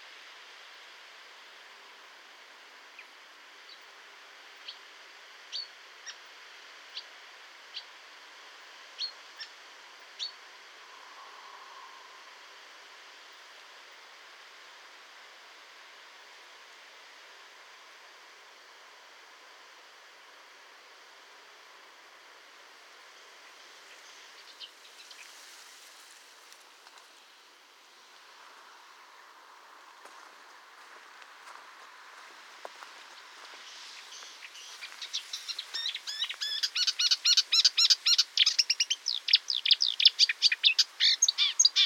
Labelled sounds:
Marsh Warbler (Acrocephalus palustris)
- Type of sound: imitation